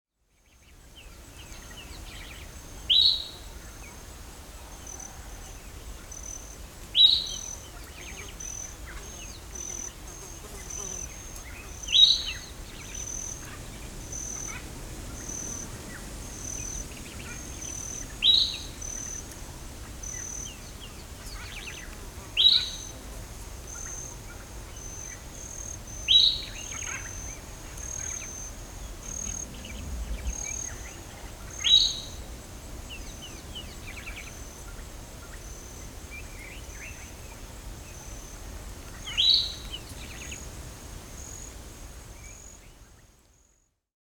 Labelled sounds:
Sombre Greenbul (Andropadus importunus)
- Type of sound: call
- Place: Makhado Local Municipality (near Louis Trichardt), Vhembe District Municipality, Limpopo, South Africa
- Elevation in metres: 1100
- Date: 2023-09-02 17:00